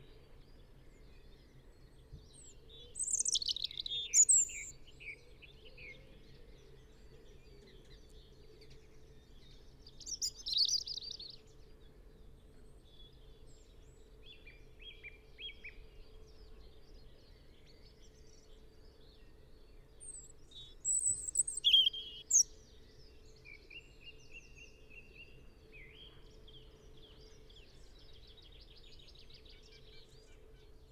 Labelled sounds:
European Robin (Erithacus rubecula)
- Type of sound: song